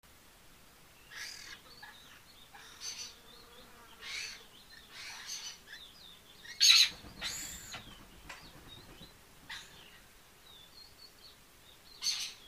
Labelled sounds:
Lesser Kestrel (Falco naumanni)
- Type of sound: call, flight call
- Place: la lantejuela, sevilla, andalucía, Spain
- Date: 2016-03-17